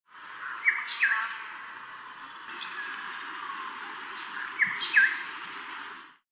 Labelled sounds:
Golden-winged Cacique (Cacicus chrysopterus)
- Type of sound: call
- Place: Calilegua NP, Jujuy, Argentina
- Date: 2013-10-20 12:00